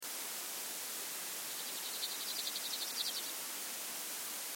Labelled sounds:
Cirl Bunting (Emberiza cirlus)
- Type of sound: song
- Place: cevennes, France
- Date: 2010-08-03